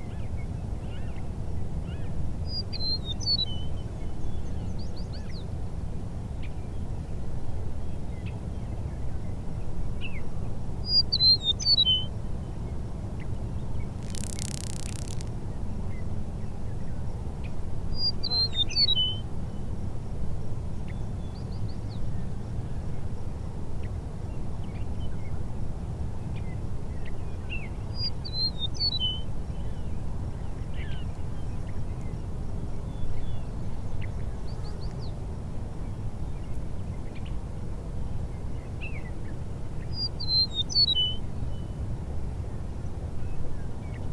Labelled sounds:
Eastern Meadowlark (Sturnella magna)
- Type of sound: song